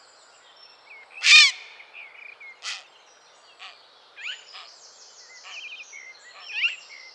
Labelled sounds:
Grey Heron (Ardea cinerea)
- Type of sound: flight call
- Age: adult
- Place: Alter Flugplatz in Frankfurt-Bonames (near Frankfurt am Main), Darmstadt, Hessen, Germany
- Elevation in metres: 100
- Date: 2020-04-13 07:30